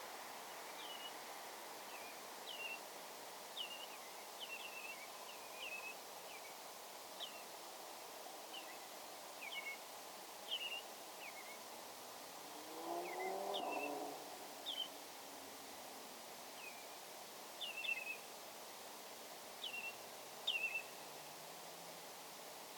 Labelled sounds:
Common Redshank (Tringa totanus)
- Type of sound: flight call, nocturnal flight call
- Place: Ixelles Couronne, Bruxelles, Belgium
- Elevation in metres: 80
- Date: 2023-05-15 02:30